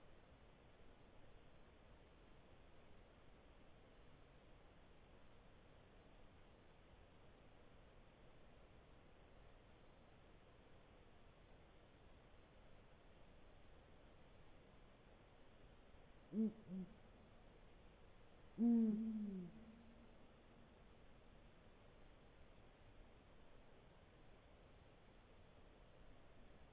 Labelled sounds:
Blakiston's Fish Owl (Bubo blakistoni)
- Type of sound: duet